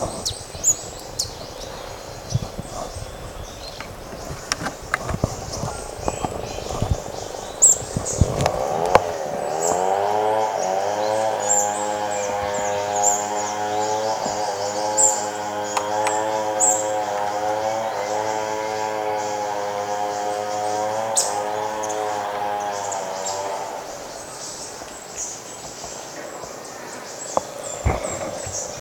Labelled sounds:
Striped Flowerpecker (Dicaeum aeruginosum)
- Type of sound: song